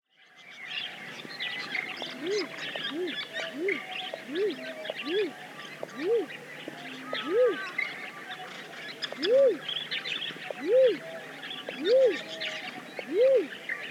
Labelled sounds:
Crested Pigeon (Ocyphaps lophotes)
- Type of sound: song
- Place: White Cliffs, Central Darling Shire Council, New South Wales, Australia
- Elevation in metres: 160
- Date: 2019-08-25 07:00